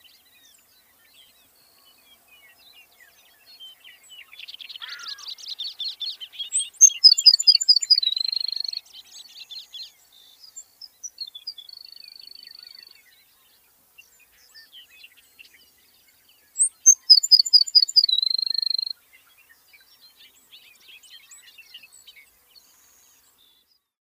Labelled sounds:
Baird's Sparrow (Centronyx bairdii)
- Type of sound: song